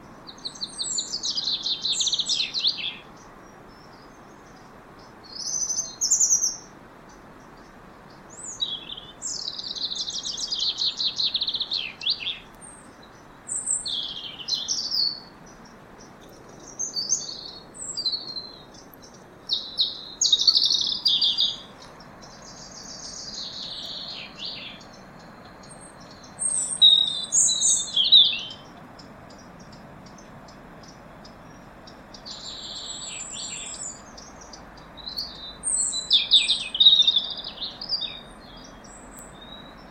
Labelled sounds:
European Robin (Erithacus rubecula)